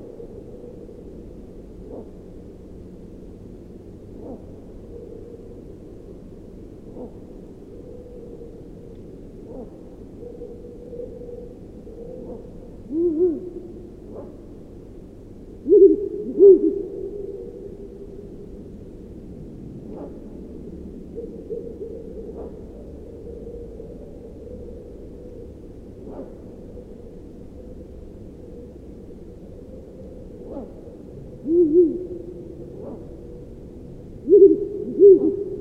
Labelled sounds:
Ural Owl (Strix uralensis)